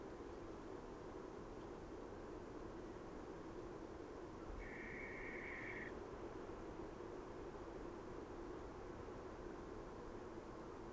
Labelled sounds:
Western Barn Owl (Tyto alba)
- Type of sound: nocturnal flight call
- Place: Blåvand Fuglestation, Denmark
- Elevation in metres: 10
- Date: 2021-04-18 22:06